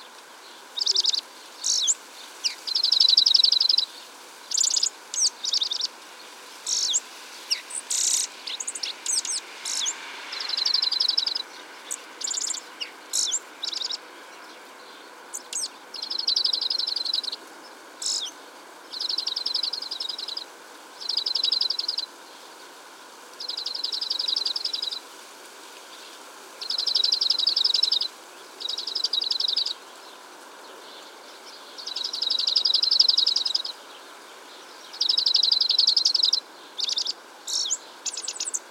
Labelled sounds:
Dark-eyed Junco (Junco hyemalis)
- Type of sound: song